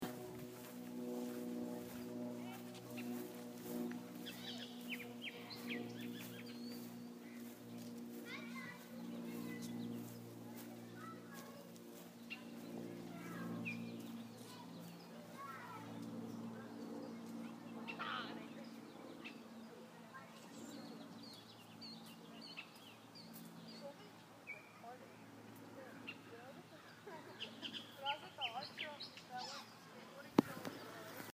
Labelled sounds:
Bullock's Oriole (Icterus bullockii)
- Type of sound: call, song
- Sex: male
- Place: Poway, San Diego County, California, United States
- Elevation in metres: 280
- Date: 2016-04-09 17:58
- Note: At least one first year male was seen on this trip today, and the one on the recording appears to be the older one due to the more prominent black chin